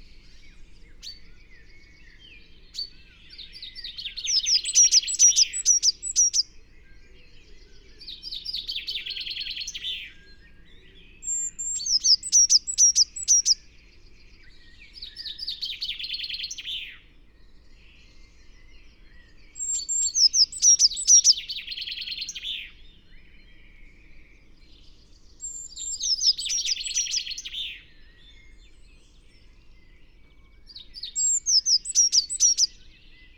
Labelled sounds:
Eurasian Blue Tit (Cyanistes caeruleus)
- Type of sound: call